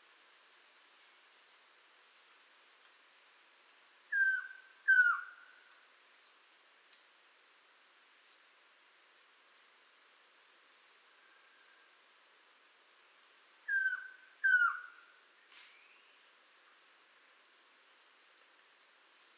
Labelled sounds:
Collared Trogon (Trogon collaris)
- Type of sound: song